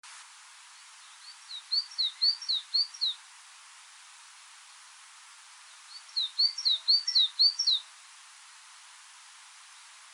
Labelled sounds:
Coal Tit (Periparus ater)
- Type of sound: song
- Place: augsburg-siebentischwald-ehem. behringer hof, Germany
- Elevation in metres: 500
- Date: 2017-04-06 19:00
- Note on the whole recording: in mixed forest - sound was trapped ..habi:INslehe-rand